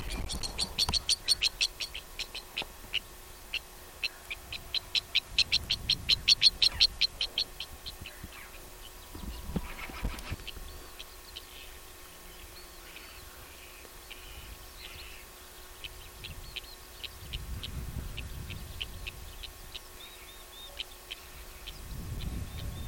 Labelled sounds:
Tibetan Partridge (Perdix hodgsoniae)
- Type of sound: call
- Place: Haixi, Qinghai, China
- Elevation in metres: 3300
- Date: 2014-07-04 10:00